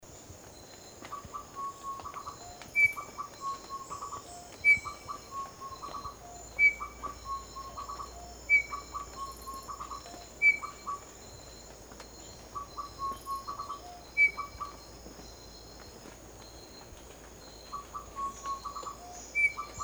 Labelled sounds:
Song Wren (Cyphorhinus phaeocephalus)
- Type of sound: song
- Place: 20km NNE Pedro Vicente Maldonado, Imbabura, Ecuador
- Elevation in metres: 500
- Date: 1997-07-14 07:00
- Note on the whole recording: New song type from same individual as last cuts after playback. Nice conga beat! Near ground in understory